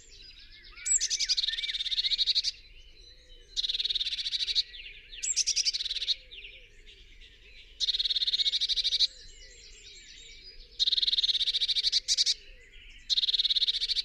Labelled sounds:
Eurasian Blue Tit (Cyanistes caeruleus)